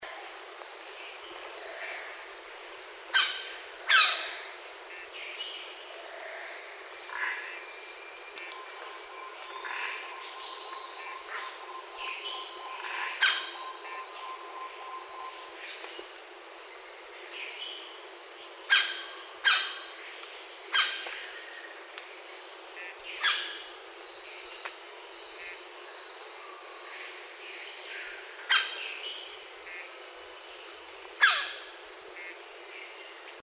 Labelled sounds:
Black-necked Red Cotinga (Phoenicircus nigricollis)
- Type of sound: call
- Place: Itaituba, Para, Brazil
- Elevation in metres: 90
- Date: 2012-12-06 08:00